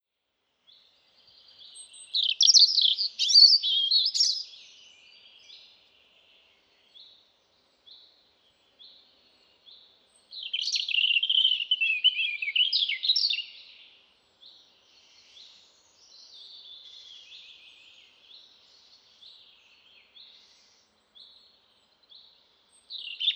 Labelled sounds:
European Robin (Erithacus rubecula)
- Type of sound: song
- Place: Stora Tuvan, Umeå, Västerbottens län, Sweden
- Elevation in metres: 0
- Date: 2021-06-17 06:00